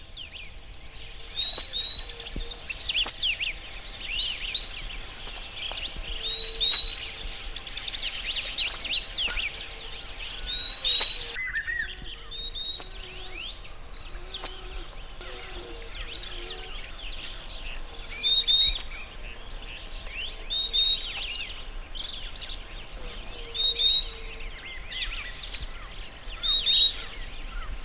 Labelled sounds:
Purple-throated Euphonia (Euphonia chlorotica)
- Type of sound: call
- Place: Comarapa, Santa Cruz, Bolivia
- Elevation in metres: 1700
- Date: 1994-12-24 07:30
- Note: ID certainty 100%. (Archiv. tape 26 side A track 49 seq. A)